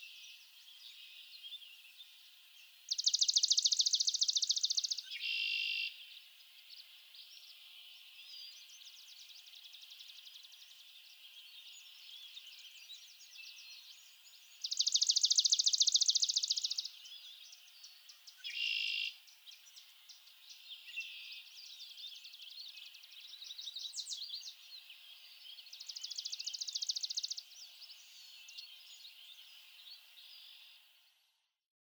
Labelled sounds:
Swamp Sparrow (Melospiza georgiana)
- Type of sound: song